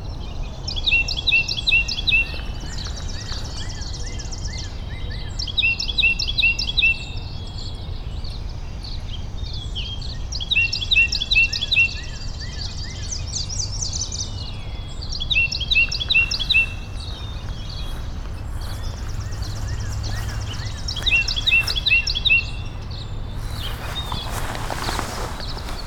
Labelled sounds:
Carolina Wren (Thryothorus ludovicianus)
- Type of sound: song